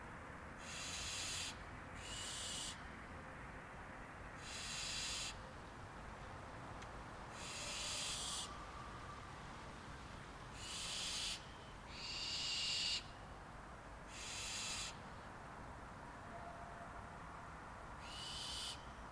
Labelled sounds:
Western Barn Owl (Tyto alba)